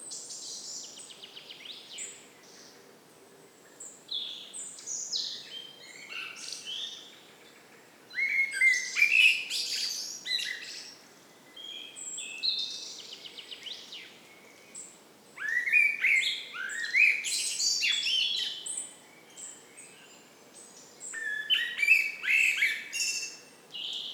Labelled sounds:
Common Blackbird (Turdus merula)
- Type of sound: song